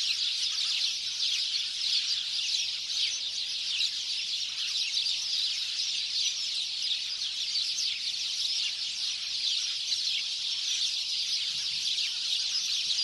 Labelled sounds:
Spanish Sparrow (Passer hispaniolensis)